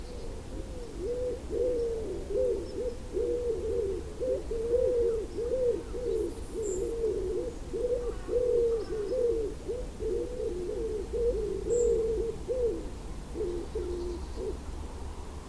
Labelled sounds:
Common Wood Pigeon (Columba palumbus)
- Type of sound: call
- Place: Bourtange, Markegenotenweg (near Bourtange), Westerwolde, Groningen, Netherlands
- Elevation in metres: 0
- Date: 2022-08-03 06:33